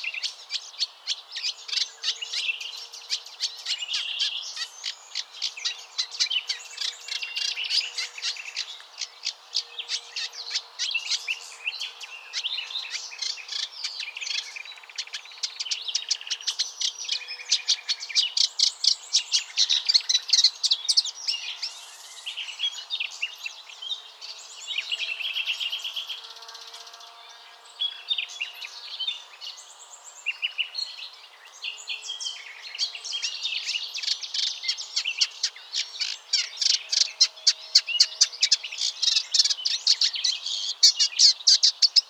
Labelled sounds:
Eurasian Reed Warbler (Acrocephalus scirpaceus)
- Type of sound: song